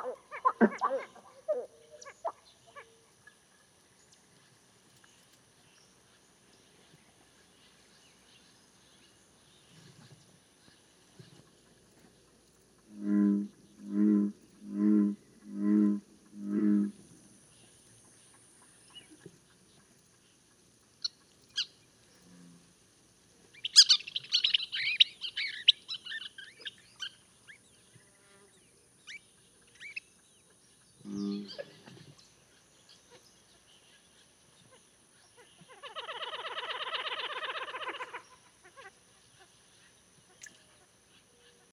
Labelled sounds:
Pied-billed Grebe (Podilymbus podiceps)